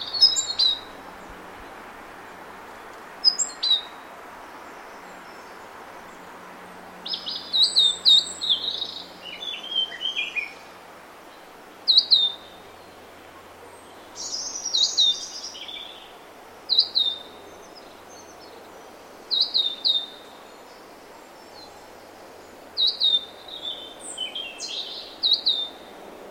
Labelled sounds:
Great Tit (Parus major)
- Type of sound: song